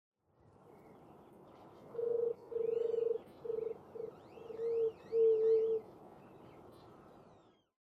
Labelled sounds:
White-tipped Dove (Leptotila verreauxi)
- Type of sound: song
- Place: Bentsen-Rio Grande SP, Texas, United States
- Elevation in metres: 30
- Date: 2012-04-11 09:50